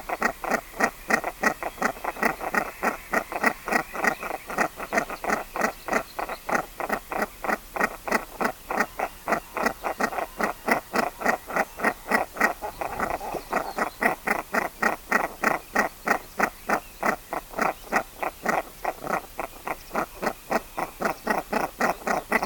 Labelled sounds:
Red-breasted Merganser (Mergus serrator)
- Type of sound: call